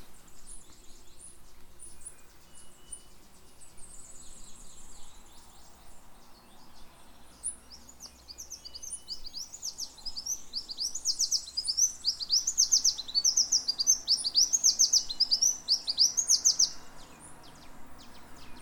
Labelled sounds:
Spectacled Whitestart (Myioborus melanocephalus)
- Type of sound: song